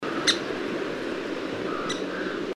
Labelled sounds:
Lesser Spotted Woodpecker (Dryobates minor)
- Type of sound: call
- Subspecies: kamtschatkensis
- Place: Khairkan Uul below, Mongolia
- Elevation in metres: 1260
- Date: 2013-06-10 12:58